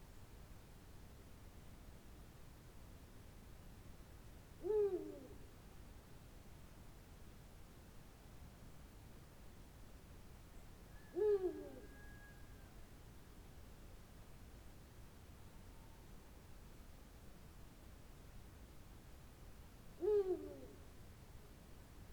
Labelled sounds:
Eurasian Eagle-Owl (Bubo bubo)
- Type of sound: song